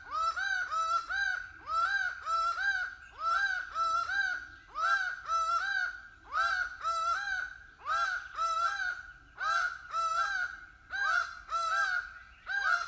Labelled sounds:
Laughing Falcon (Herpetotheres cachinnans)
- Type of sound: duet